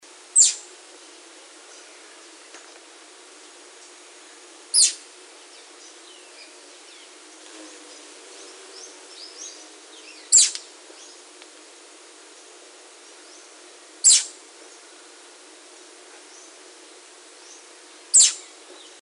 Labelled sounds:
Ceara Gnateater (Conopophaga cearae)
- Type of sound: call
- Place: Road to Remanso, Lençóis, Chapada Diamantina, BA, Brazil
- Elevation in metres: 400
- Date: 1997-07-22 09:57